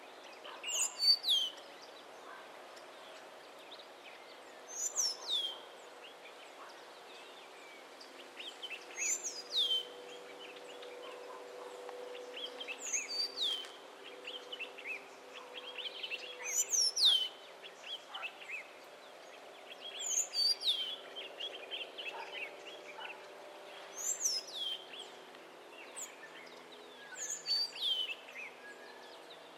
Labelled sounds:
Southern Black Flycatcher (Melaenornis pammelaina)
- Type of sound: song
- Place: Port Alfred (near Bathurst), Western District, Eastern Cape, South Africa
- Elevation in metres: 200
- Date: 2017-06-24 08:00
- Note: Bird calling from a tall dead tree near a small dam in the early morning in mid winter